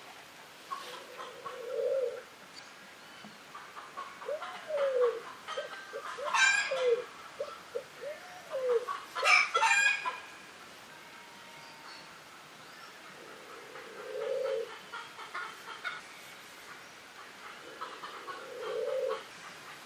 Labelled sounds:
Pale-vented Pigeon (Patagioenas cayennensis)
- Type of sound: song
- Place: Cristianópolis, Fazenda Marco Polo - Goiás, Brazil
- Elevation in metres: 800
- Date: 2022-07-09 15:54